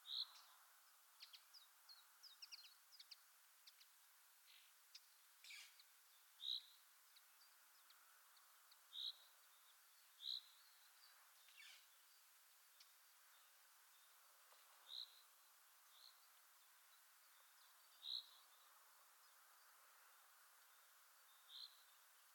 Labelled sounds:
Common Chaffinch (Fringilla coelebs)